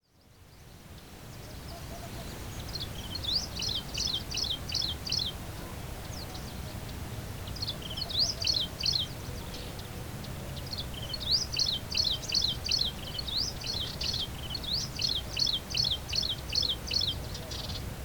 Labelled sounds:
Jungle Prinia (Prinia sylvatica)
- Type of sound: song
- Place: Vijayapura, Bijapur, Karnataka, India
- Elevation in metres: 600
- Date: 2019-12-26 06:45